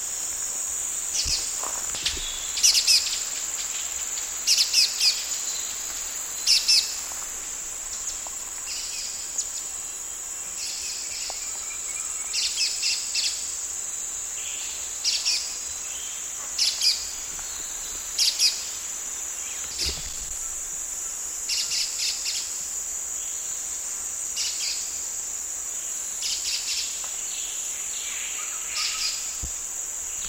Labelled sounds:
Bornean Spiderhunter (Arachnothera everetti)
- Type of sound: call
- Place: Tabin Wildlife Preserve, Lahad Datu, Sabah, Malaysia
- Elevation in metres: 280
- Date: 2013-08-24 07:00
- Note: I used one of the previous recordings on this bird, I think that is why it sounds a bit more aggressive